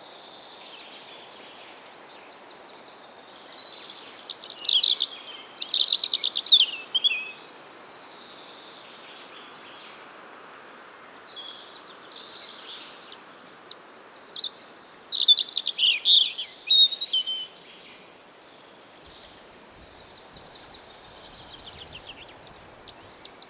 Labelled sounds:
European Robin (Erithacus rubecula)
- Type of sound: song